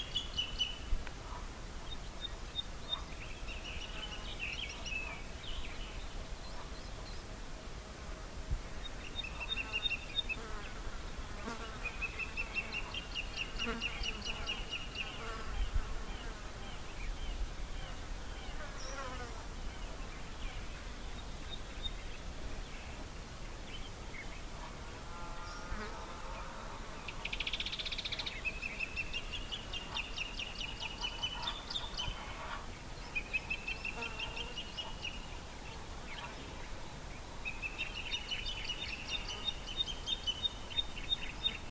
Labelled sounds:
Booted Eagle (Hieraaetus pennatus)
- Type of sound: call